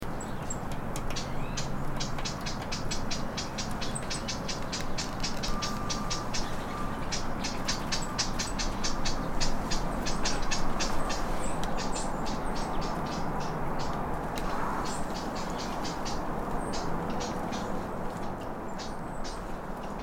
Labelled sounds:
Marsh Wren (Cistothorus palustris)
- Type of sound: call
- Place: Swan Lake, Victoria, Vancouver Island, BC, Canada
- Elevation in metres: 25
- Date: 2012-11-11 08:38